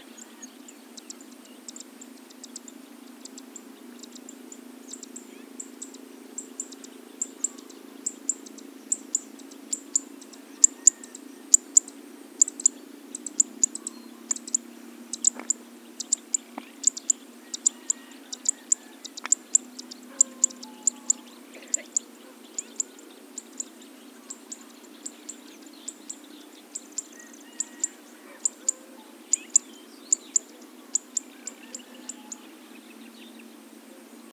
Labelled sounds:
Zitting Cisticola (Cisticola juncidis)